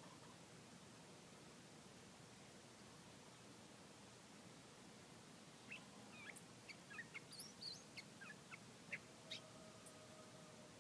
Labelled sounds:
California Thrasher (Toxostoma redivivum)
- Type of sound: song